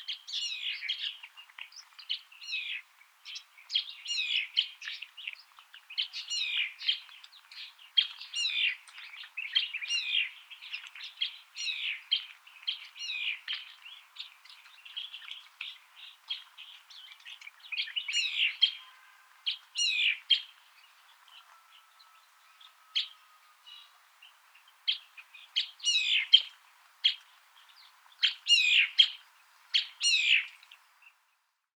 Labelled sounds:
Black Bulbul (Hypsipetes leucocephalus)